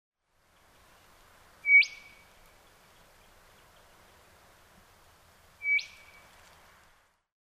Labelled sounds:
Lafresnaye's Vanga (Xenopirostris xenopirostris)
- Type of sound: song
- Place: La Table, Toliara, Madagascar
- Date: 2012-10-17 17:00